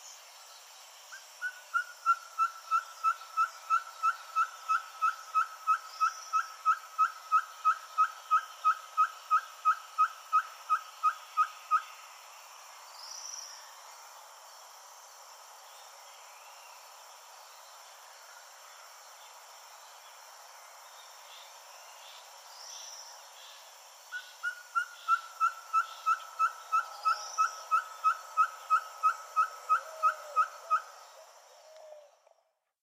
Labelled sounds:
Ferruginous Pygmy Owl (Glaucidium brasilianum)
- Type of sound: song